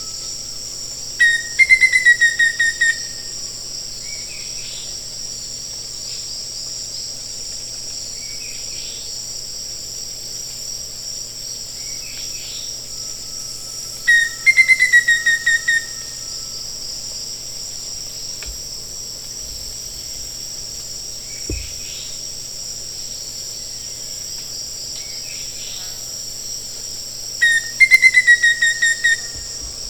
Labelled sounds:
Black-faced Antthrush (Formicarius analis)
- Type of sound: song
- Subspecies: analis
- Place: Fazenda Rancho Grande, Rondonia, Brazil
- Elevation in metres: 200
- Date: 1993-11-11